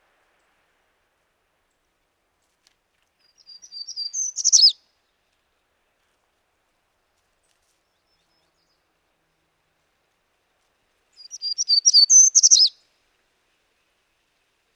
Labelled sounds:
Hermit Warbler (Setophaga occidentalis)
- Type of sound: song